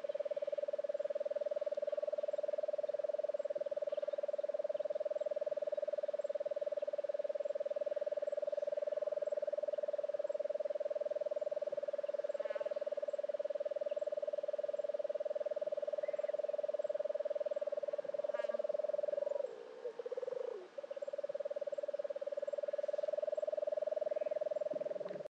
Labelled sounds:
Lesser Nighthawk (Chordeiles acutipennis)